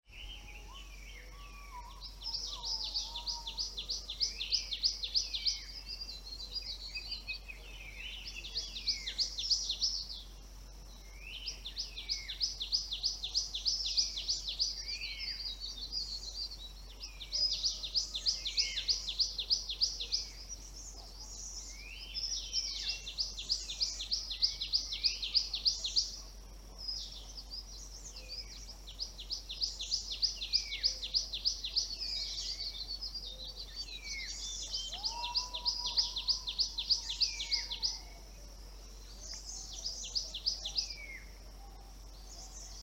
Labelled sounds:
Black-eared Shrike-babbler (Pteruthius melanotis)
- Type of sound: song
- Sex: male
- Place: Rabdentse, West Sikkim, Sikkim, India
- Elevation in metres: 2000
- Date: 2018-06-03 05:55